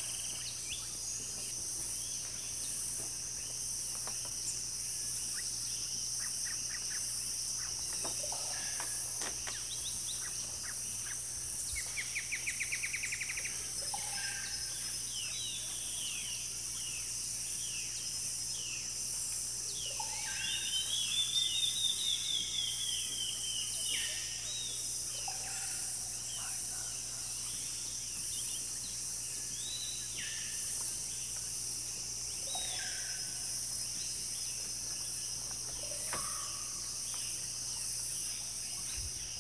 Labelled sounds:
Dugand's Antwren (Herpsilochmus dugandi)
- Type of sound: song